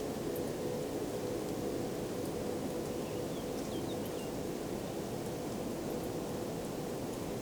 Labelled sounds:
Eurasian Blackcap (Sylvia atricapilla)
- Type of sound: nocturnal flight call
- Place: Moeskroen, Henegouwen, Waals Gewest, Belgium
- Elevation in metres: 30
- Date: 2020-05-04 03:12